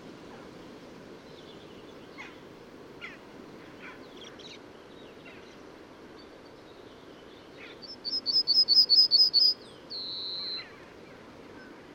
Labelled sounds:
Pine Bunting (Emberiza leucocephalos)
- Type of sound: song